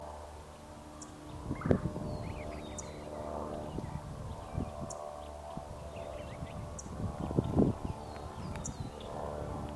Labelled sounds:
Field Sparrow (Spizella pusilla)
- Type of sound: call
- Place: Cavan-Monaghan (near Cavan), Peterborough County, Ontario, Canada
- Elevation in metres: 280
- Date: 2015-05-01 14:30
- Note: Don't have recording of chip call